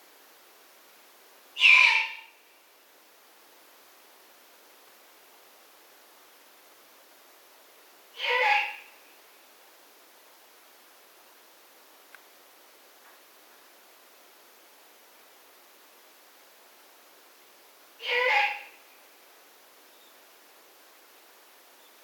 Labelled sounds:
Great Horned Owl (Bubo virginianus)
- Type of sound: begging call